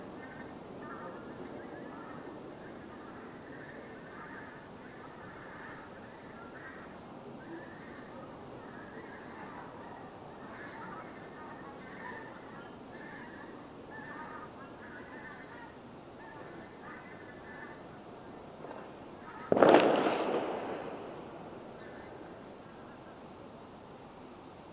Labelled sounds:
Pink-footed Goose (Anser brachyrhynchus)
- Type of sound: call, flight call, nocturnal flight call
- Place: Filey, North Yorkshire, United Kingdom
- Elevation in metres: 50
- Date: 2020-11-05 20:24
- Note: Illustrating the effect of fireworks on a nocturnally migrating flock of Pink-feet